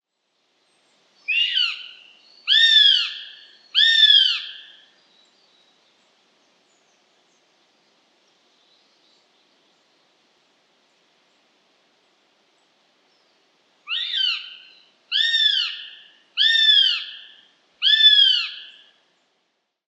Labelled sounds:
Northern Goshawk (Accipiter gentilis)
- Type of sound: begging call
- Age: juvenile
- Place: Kåddis, Umeå, Västerbottens län, Sweden
- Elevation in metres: 60
- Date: 2023-07-20 07:00